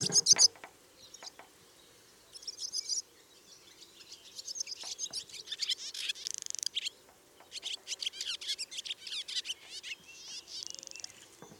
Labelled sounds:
Barn Swallow (Hirundo rustica)
- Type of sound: song
- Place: Hermeray, Yvelines, Île-de-France, France
- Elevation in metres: 140
- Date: 2020-06-09 08:30